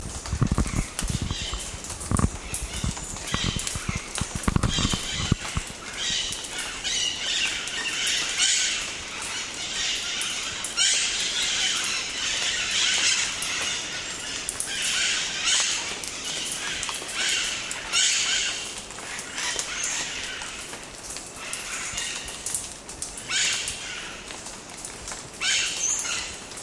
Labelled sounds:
Scarlet-fronted Parakeet (Psittacara wagleri)
- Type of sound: call
- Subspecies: wagleri
- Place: Parque Nacional Yacambú, Lara, Venezuela
- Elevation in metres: 1800
- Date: 2011-09-30 08:30
- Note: A large flock with at least 20 birds observed while they were eating fruits in the canopy of mature cloud forest